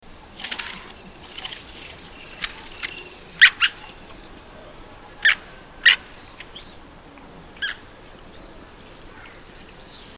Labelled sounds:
Egyptian Plover (Pluvianus aegyptius)
- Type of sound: call
- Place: Baro River, 3 km east of Gambela, Ethiopia
- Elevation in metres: 440
- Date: 2014-12-14 16:30
- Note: calls from a pair of birds flushing from the edge of an agricultural field immediately adjacent to the river